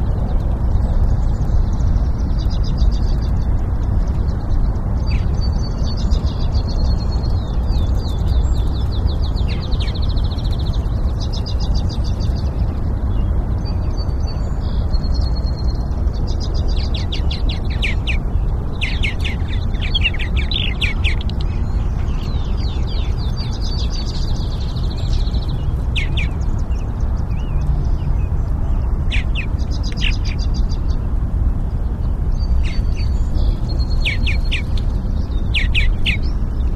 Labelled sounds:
Purple Martin (Progne subis)